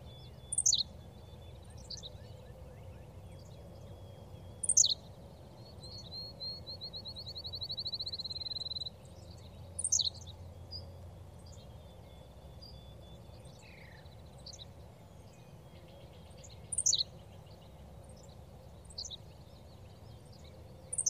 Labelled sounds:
Henslow's Sparrow (Centronyx henslowii)
- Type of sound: song